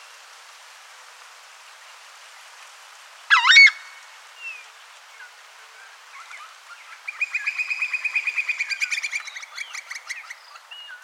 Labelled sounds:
Southern Screamer (Chauna torquata)
- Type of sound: call